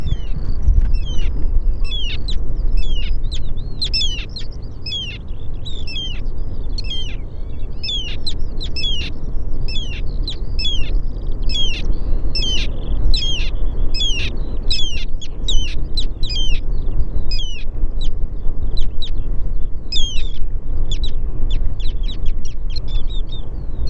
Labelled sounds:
Arctic Tern (Sterna paradisaea)
- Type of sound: flight call
- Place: Ireland (near Tacumshane), Wexford, County Wexford, Ireland
- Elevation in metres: 10
- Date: 2021-06-11 13:00